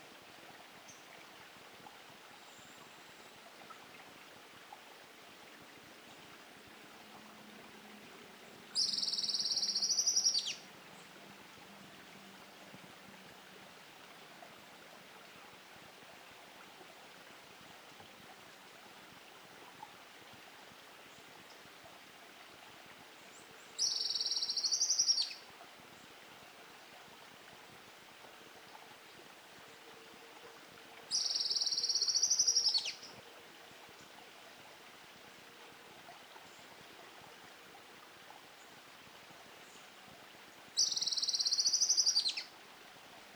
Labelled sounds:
Southern Bristle Tyrant (Pogonotriccus eximius)
- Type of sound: song